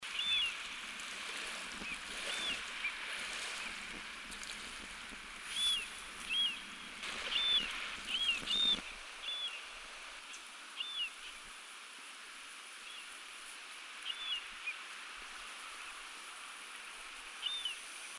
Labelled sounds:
Marbled Murrelet (Brachyramphus marmoratus)
- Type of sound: call
- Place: Rennell Sound, Haida Gwaii, British Columbia, Canada
- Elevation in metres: 10
- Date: 2015-11-28 10:00
- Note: Pair on the water